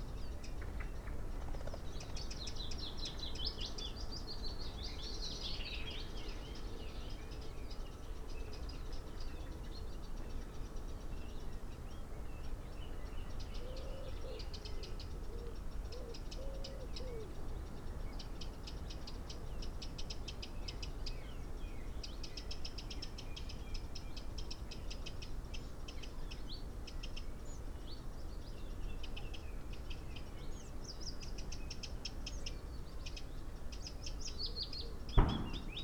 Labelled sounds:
Willow Warbler (Phylloscopus trochilus)
- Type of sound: song